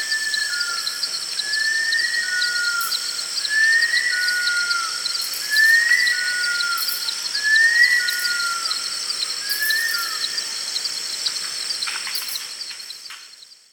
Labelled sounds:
Bush Stone-curlew (Burhinus grallarius)
- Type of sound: song